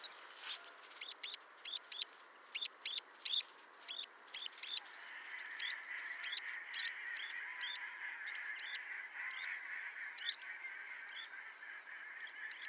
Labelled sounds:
European Rock Pipit (Anthus petrosus)
- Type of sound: flight call
- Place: Fort-Mahon-Plage, Somme, Hauts-de-France, France
- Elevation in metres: 0
- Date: 2018-12-28 09:00